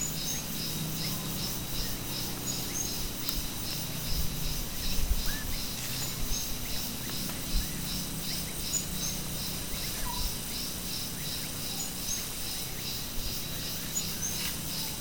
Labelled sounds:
Malayan Partridge (Arborophila campbelli)
- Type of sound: call